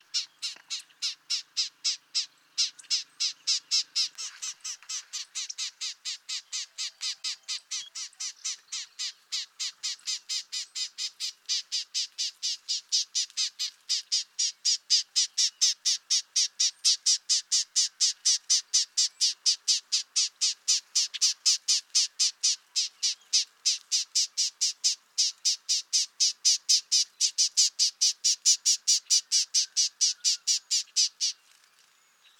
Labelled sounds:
Bell's Vireo (Vireo bellii)
- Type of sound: alarm call
- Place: Bajos de Chila, San Pedro Mixtepec, Oaxaca, Mexico
- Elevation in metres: 10
- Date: 2021-02-16 07:30